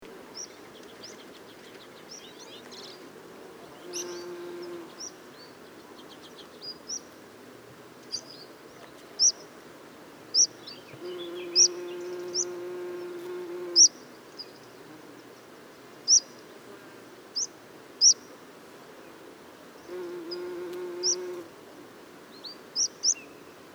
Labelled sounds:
Water Pipit (Anthus spinoletta)
- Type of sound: alarm call, call
- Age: juvenile
- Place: Garmisch-Partenkirchen, Upper Bavaria, Bavaria, Germany
- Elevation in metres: 1700
- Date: 2014-07-19 09:30
- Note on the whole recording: 1 Juvenile & 1 adult alarming at the end of the recording